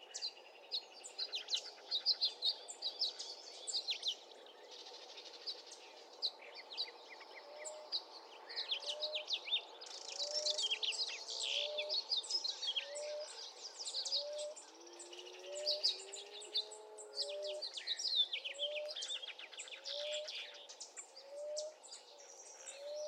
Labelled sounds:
Common Ground Dove (Columbina passerina)
- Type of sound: song